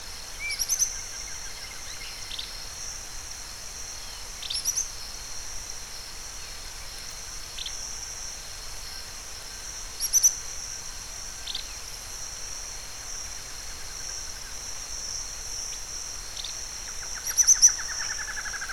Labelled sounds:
Tropical Kingbird (Tyrannus melancholicus)